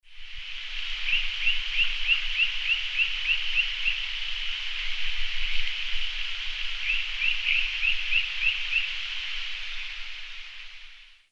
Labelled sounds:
Helmeted Woodpecker (Celeus galeatus)
- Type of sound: song
- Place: Yacutinga Lodge, Andresito, Misiones, Argentina
- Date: 2005-08-14